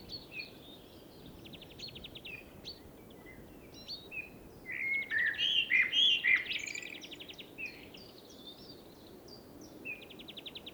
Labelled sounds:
Common Blackbird (Turdus merula)
- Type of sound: song